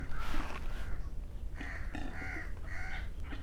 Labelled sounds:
Socotra Cormorant (Phalacrocorax nigrogularis)
- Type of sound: call
- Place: Kalba, Sharjah, United Arab Emirates
- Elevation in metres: 0
- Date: 2022-10-08 15:30
- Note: A group of rescued birds mostly adults but some juveniles therefore hard to know when birds were calling